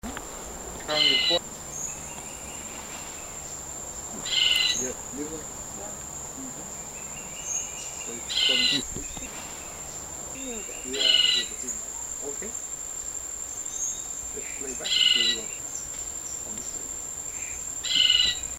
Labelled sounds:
Spot-crowned Euphonia (Euphonia imitans)
- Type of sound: call
- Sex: female
- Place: Carara National Park, Puntarenas Province, Costa Rica
- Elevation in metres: 20
- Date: 2014-01-19 10:00